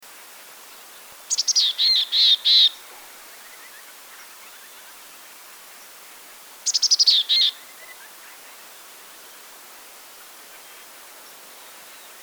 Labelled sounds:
Mountain Chickadee (Poecile gambeli)
- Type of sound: song
- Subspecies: gambeli
- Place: Buckhorn Campground, San Gabriel Mountains, Los Angeles County, California, United States
- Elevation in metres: 2000
- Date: 2015-05-07 15:00